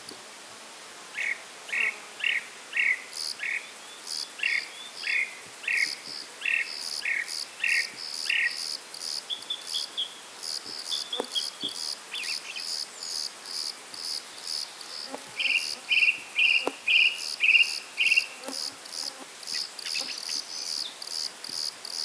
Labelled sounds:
Song Thrush (Turdus philomelos)